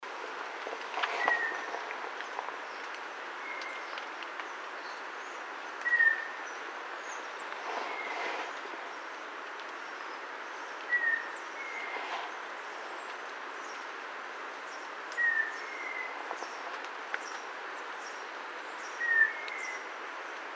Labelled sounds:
Red-and-white Antpitta (Grallaria erythroleuca)
- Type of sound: call
- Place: Wayqecha Research Station, Manu Road, Peru
- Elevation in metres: 2600
- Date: 2018-05-22 06:57
- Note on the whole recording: Fairly far away and downhill, likely a different individual from that in XC468824